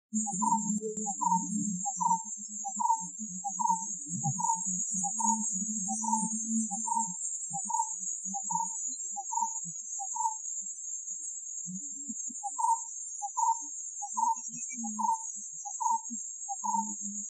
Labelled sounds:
Brown-headed Barbet (Psilopogon zeylanicus)
- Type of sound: call
- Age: adult
- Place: Karnala Bird Sanctuary, Raigad, Maharashtra, India
- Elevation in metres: 260
- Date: 2022-05-01 08:21